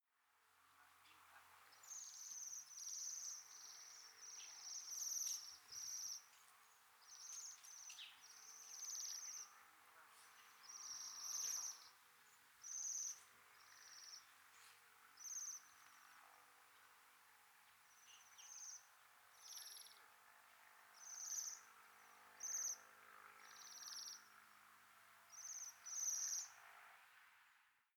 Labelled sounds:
Bohemian Waxwing (Bombycilla garrulus)
- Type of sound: call
- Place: Termunten, Delfzijl, Groningen, Netherlands
- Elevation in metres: 0
- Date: 2016-11-06 15:54